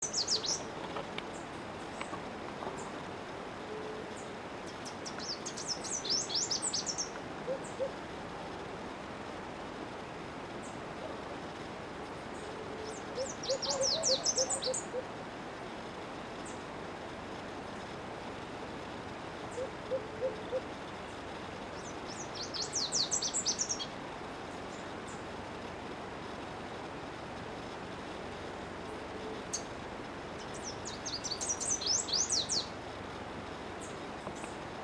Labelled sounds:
Chestnut-capped Warbler (Basileuterus delattrii)
- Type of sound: song
- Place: Parque Nacional Montecristo, Cantón San Jose Ingenio, Metapan, Santa Ana, El Salvador
- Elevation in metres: 900
- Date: 2013-08-29 08:11